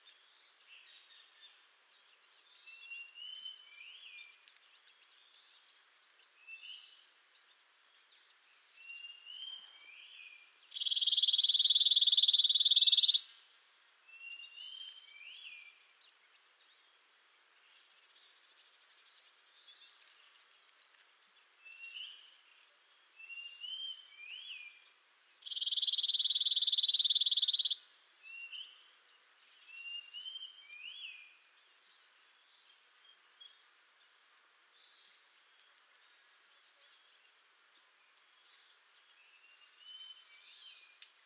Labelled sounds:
Chipping Sparrow (Spizella passerina)
- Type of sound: song